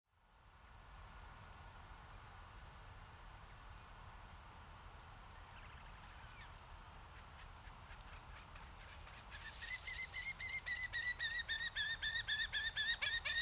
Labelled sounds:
Horned Grebe (Podiceps auritus)
- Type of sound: call, duet
- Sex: female, male
- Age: adult
- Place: Nyköping Municipality, Södermanlands län, Sweden
- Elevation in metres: 20
- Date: 2022-06-11